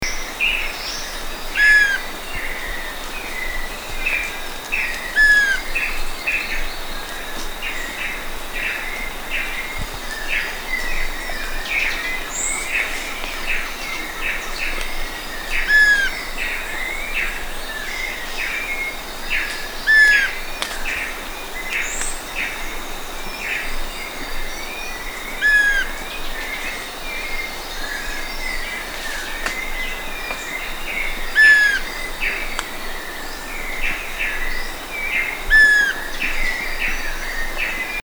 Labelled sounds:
Swainson's Flycatcher (Myiarchus swainsoni)
- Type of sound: chamado
- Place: Trilha do Portal do Céu, Patrimonio da Penha-ES, Espírito Santo, Brazil
- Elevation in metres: 850
- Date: 2016-09-20 07:30